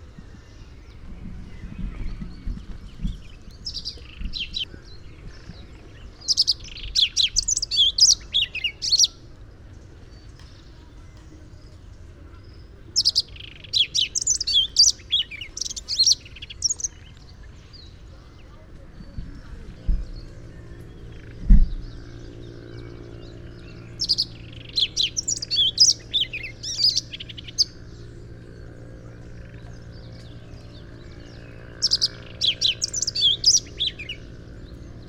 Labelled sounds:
Streaky Seedeater (Crithagra striolata)
- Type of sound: song